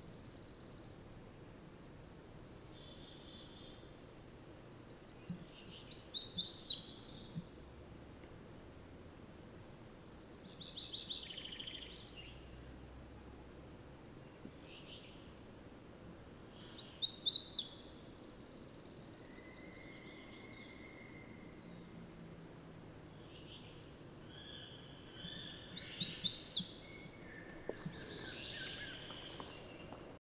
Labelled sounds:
Magnolia Warbler (Setophaga magnolia)
- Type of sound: song